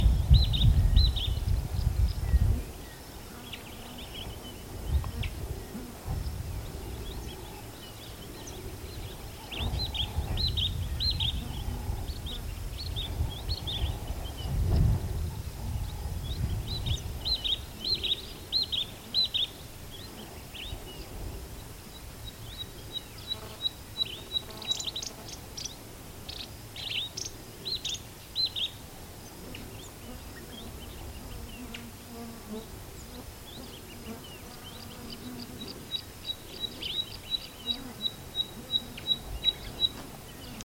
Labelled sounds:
Long-billed Crombec (Sylvietta rufescens)
- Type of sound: song
- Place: Grahamstown, Western District, Eastern Cape, South Africa
- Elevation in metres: 600
- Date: 2014-12-11 16:00